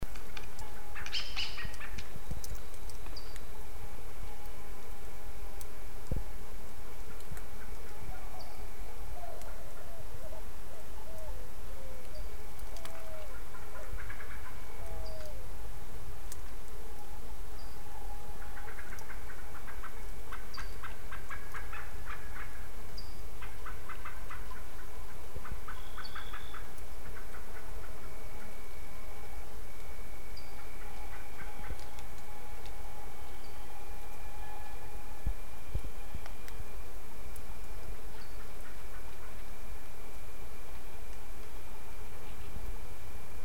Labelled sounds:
American Robin (Turdus migratorius)
- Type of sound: call
- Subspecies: confinis
- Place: Rio El Aguajo, near San Antonio de la Sierra, Baja Sur, Mexico
- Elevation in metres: 700
- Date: 2007-03-19 18:50
- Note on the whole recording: GPS 23° 38.036’ 109° 55.489’; small, distant group 15 min after sunset